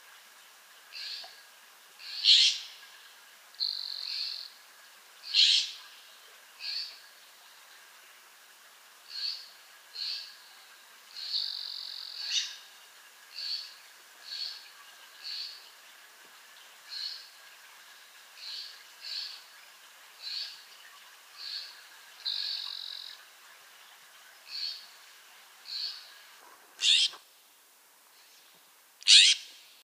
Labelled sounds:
California Scrub Jay (Aphelocoma californica)
- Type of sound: call